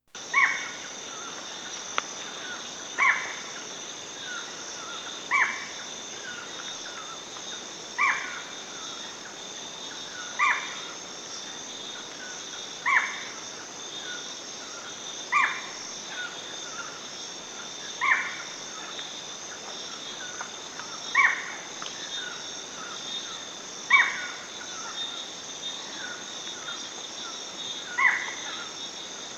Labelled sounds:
Plumbeous Forest Falcon (Micrastur plumbeus)
- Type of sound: call
- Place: La Union Road, 6.5 km NW of Alto Tambo, Esmeraldas, Ecuador
- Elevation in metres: 680
- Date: 2012-09-05 17:10
- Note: Natural vocalization. Red cere, bright orange legs and two white band on the tail, the latter seen well in flight